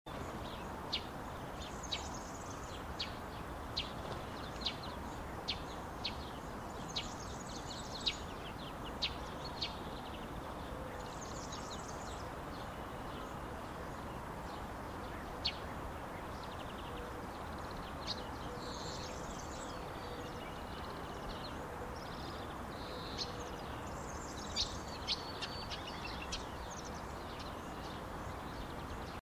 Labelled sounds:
Eurasian Tree Sparrow (Passer montanus)
- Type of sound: call
- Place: parque del alamillo, sevilla, andalucía, Spain
- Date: 2015-04-29
- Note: la llamada del gorrión molinero es similar a la del común pero más corta y seca. En este parque hay una población de esta especie, lo cual es bueno porque este pájaro se va rarificando. El hábitat es un gran parque periurbano conectado con el río Guadalquivir. La práctica totalidad de su vegetación es autóptona y dispone además de dos buenas lagunas